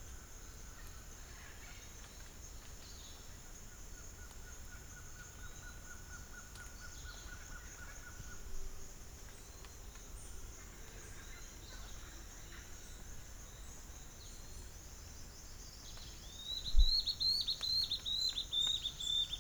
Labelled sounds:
Spotted Antbird (Hylophylax naevioides)
- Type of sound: song